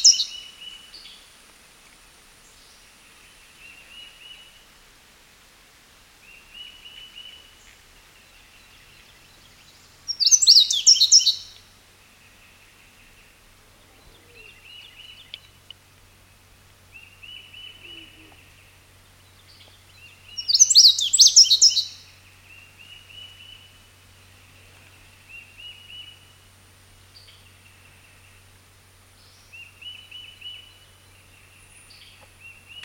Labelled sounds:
Indigo Bunting (Passerina cyanea)
- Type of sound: song